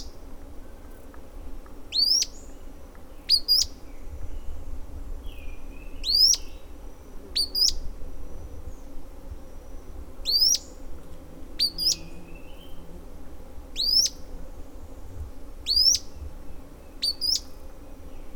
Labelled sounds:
Grey-bellied Spinetail (Synallaxis cinerascens)
- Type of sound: song